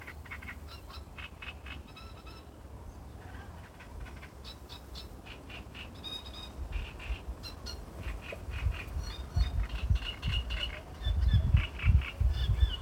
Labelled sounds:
Great Reed Warbler (Acrocephalus arundinaceus)
- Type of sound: song
- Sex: male
- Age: adult
- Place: Rosenheim (near Stephanskirchen), Upper Bavaria, Bavaria, Germany
- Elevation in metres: 440
- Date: 2023-07-15 15:00